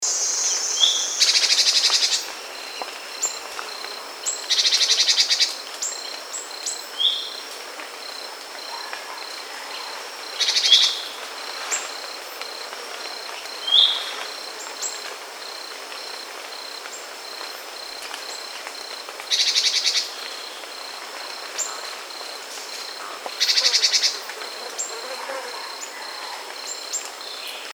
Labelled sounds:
Cinereous Tit (Parus cinereus)
- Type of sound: call
- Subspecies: cinereus
- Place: Gunung Rinjani, above Senaru, Lombok, West Nusa Tenggara, Indonesia
- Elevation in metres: 700
- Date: 2012-11-13 13:29
- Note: Two different call types - the nasal trill (e.g. at 0:05), and the high pitched notes (e.g. at c. 0:06)